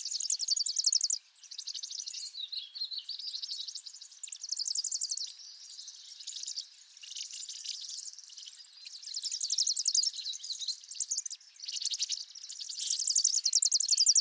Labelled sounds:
Chipping Sparrow (Spizella passerina)
- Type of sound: subsong